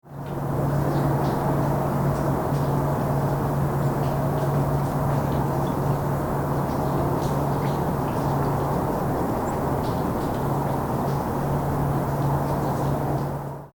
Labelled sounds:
Goldcrest (Regulus regulus)
- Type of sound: flight call, nocturnal flight call
- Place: Pihlajamäki, Helsinki, Uusimaa, Finland
- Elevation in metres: 40
- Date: 2019-09-25 03:39
- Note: It was raining!